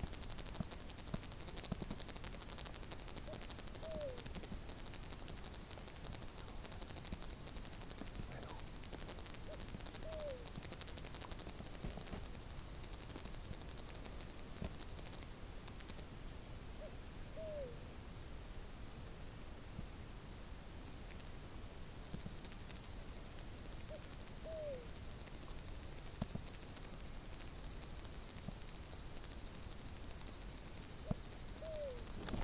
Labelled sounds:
Northern White-faced Owl (Ptilopsis leucotis)
- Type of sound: call